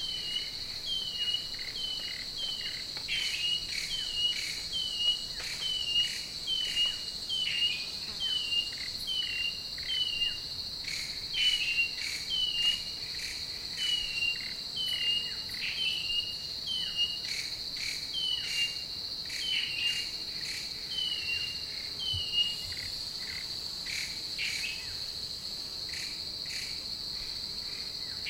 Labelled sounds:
Cinereous Mourner (Laniocera hypopyrra)